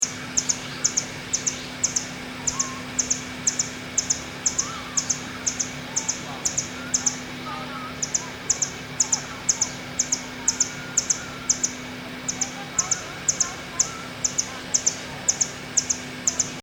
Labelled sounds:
Temminck's Sunbird (Aethopyga temminckii)
- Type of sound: call
- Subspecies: temminckii
- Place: Mount Kinabalu, Sabah, Borneo, Malaysia
- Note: Flying along limestone cliff at edge of mangroves